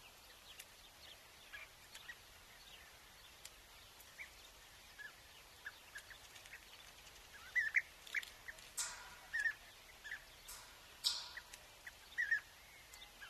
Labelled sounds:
European Bee-eater (Merops apiaster)